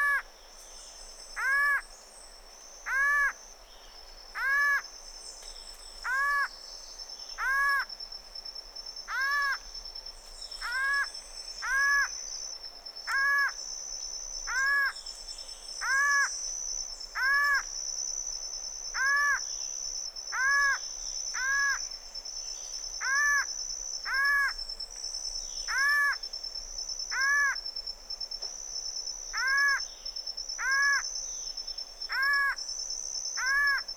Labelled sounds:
Variable Antshrike (Thamnophilus caerulescens)
- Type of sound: call